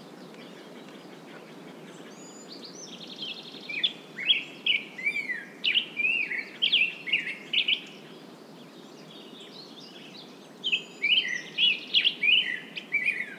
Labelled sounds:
Black-headed Grosbeak (Pheucticus melanocephalus)
- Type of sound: song